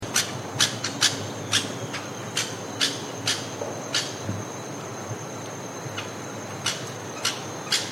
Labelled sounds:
Red-crowned Ant Tanager (Habia rubica)
- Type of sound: alarm call
- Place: Bolivia Hotel El Puente, Villa Tunari, Cochabamba, Bolivia
- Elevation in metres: 350
- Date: 1998-05-26 7:22